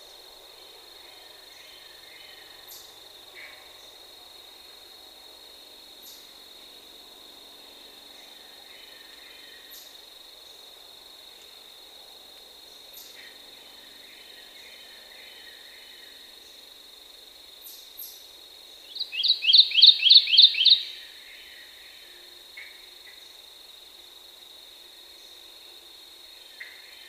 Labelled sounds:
Kentucky Warbler (Geothlypis formosa)
- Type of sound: song